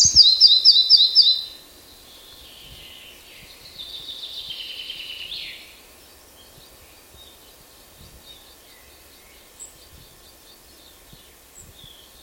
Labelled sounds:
Red-breasted Flycatcher (Ficedula parva)
- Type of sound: song